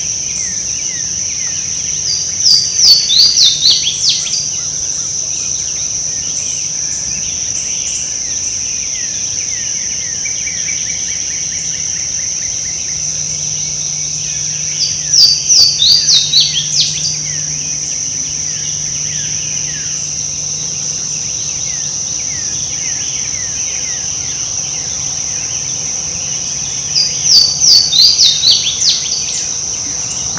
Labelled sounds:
Louisiana Waterthrush (Parkesia motacilla)
- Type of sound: song
- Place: 6 (near Converse), De Soto Parish, Louisiana, United States
- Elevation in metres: 70
- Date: 2014-07-01 06:03